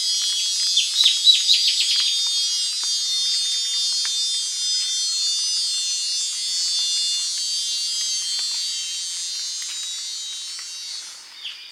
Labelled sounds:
Striated Antbird (Drymophila devillei)
- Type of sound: song